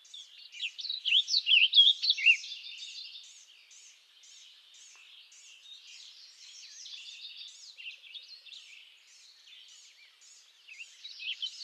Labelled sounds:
Warbling Vireo (Vireo gilvus)
- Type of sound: song